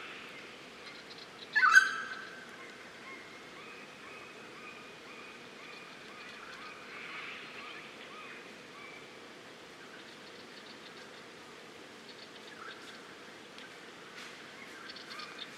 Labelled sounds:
Noisy Friarbird (Philemon corniculatus)